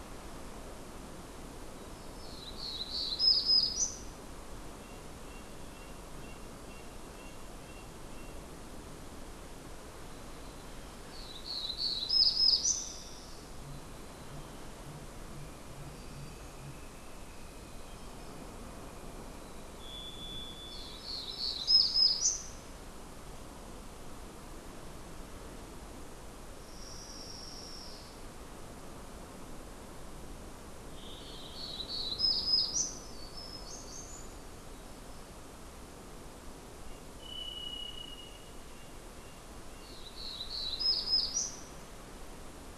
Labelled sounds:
Townsend's Warbler (Setophaga townsendi)
- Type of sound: song
- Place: Arichika Island, Haida Gwaii, British Columbia, Canada
- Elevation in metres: 30
- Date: 2013-05-06 07:00
- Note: SM2, not modified. Two individuals, one loud, one soft